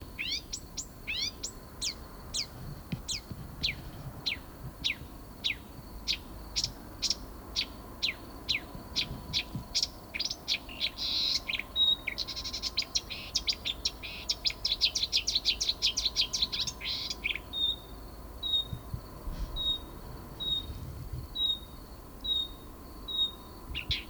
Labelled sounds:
Marsh Warbler (Acrocephalus palustris)
- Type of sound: song
- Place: Gemeinde Rechnitz (near Rechnitz), Oberwart, Burgenland, Austria
- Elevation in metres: 300
- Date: 2015-06-02 23:30